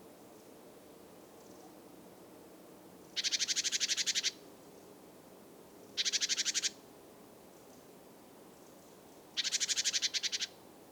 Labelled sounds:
Great Tit (Parus major)